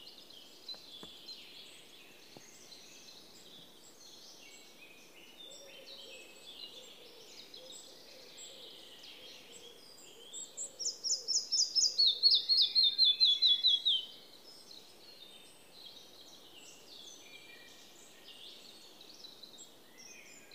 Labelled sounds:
Red-breasted Flycatcher (Ficedula parva)
- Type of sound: song
- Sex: male
- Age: adult
- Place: Barnim (near Wandlitz), Brandenburg, Germany
- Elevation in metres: 60
- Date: 2022-05-22 07:00